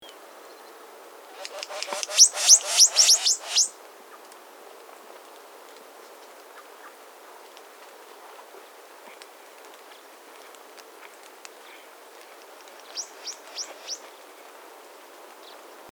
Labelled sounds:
Tit-like Dacnis (Xenodacnis parina)
- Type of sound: song
- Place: Laguna Toreadora, Parque Nacional Cajas, Azuay, Ecuador
- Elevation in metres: 3900
- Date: 2007-12-15 11:30